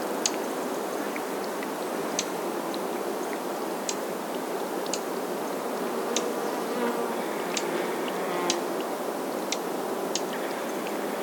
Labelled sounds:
Dark-eyed Junco (Junco hyemalis)
- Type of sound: call
- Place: Shirley's Seep, Cerro Noroeste, Los Padres National Forest, Kern County, California, United States
- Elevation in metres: 2100
- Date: 2019-10-10 14:22
- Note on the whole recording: Recorded at a range of about 5 meters while the bird was perched in a bush next to a trickle of water, which it later dropped onto the ground to drink. Habitat: montane forest with white fir, Jeffrey pine, low bushes, and nearby montane chaparral. Equipment: Sony PCM-M10 and a Sennheiser ME67. Edits: trimmed and normalized to -3 dB